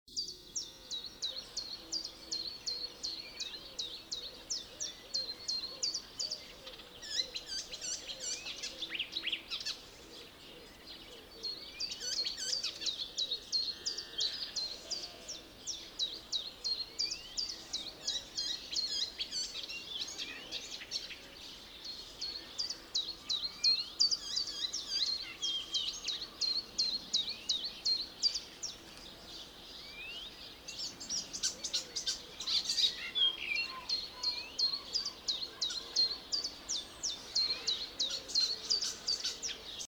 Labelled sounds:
Common Chiffchaff (Phylloscopus collybita)
- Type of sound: song
- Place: Gedser, Danmarksgade, Denmark
- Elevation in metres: 8
- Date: 2017-05-23 05:07